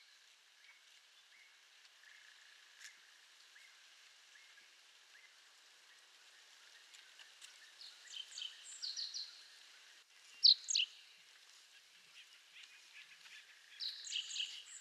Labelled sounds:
Rusty Sparrow (Aimophila rufescens)
- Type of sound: song